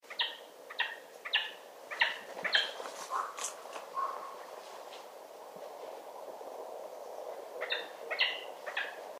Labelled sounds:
Eurasian Jay (Garrulus glandarius)
- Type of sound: call
- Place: Portell Estret, PN Montserrat, Catalunya, Spain
- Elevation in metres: 1000
- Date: 2012-03-17 8:22